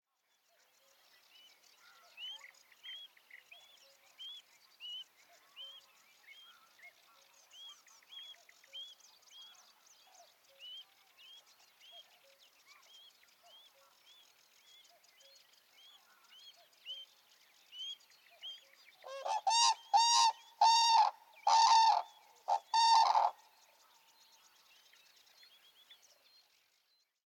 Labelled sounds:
Common Crane (Grus grus)
- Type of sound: call
- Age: adult
- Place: Skåraviken, Nyköping Municipality, Södermanlands län, Sweden
- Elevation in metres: 20
- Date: 2022-06-07